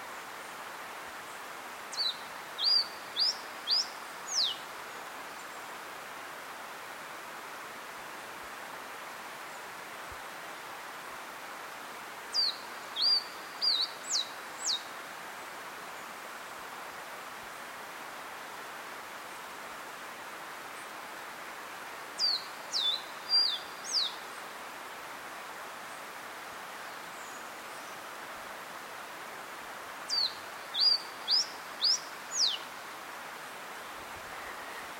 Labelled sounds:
White-rimmed Brushfinch (Atlapetes leucopis)